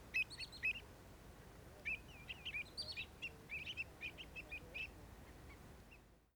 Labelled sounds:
Pied Avocet (Recurvirostra avosetta)
- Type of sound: alarm call, call, flight call
- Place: Gmina Rydzyna (near Dąbcze), leszczyński, Wielkopolskie, Poland
- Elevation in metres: 90
- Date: 2020-08-14 20:00